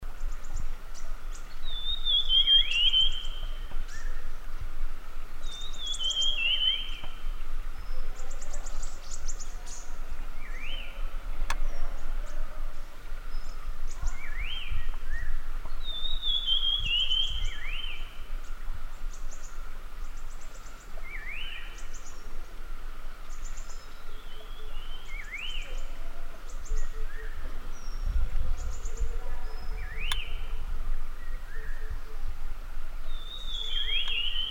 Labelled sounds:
Beautiful Sibia (Heterophasia pulchella)
- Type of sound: song
- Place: Eaglenest Wildlife Sanctuary, Arunachal Pradesh, India
- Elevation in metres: 2150
- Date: 2011-04-22 14:00